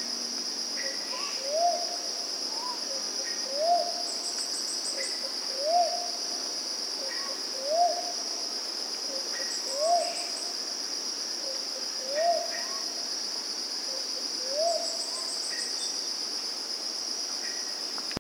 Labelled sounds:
Philippine Cuckoo-Dove (Macropygia tenuirostris)
- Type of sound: song